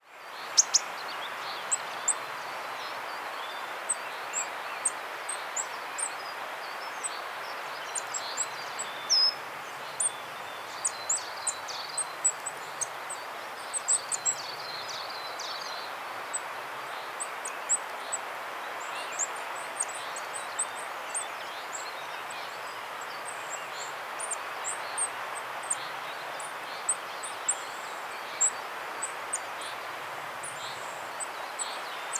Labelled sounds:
Coal Tit (Periparus ater)
- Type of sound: call
- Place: Alleuze, Cantal, Auvergne Rhône-Alpes, France
- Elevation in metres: 750
- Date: 2016-04-09 19:40
- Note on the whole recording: Various calls of a bird feeding on a pine tree. High-pass filtered (2500Hz, 6dB)